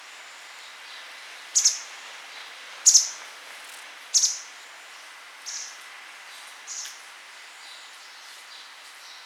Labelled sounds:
White Wagtail (Motacilla alba)
- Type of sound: flight call
- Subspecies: baicalensis
- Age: juvenile
- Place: Irkutsk, Gorod Irkutsk, Irkutskaya oblast', Russian Federation
- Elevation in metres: 440
- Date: 2019-06-16 18:00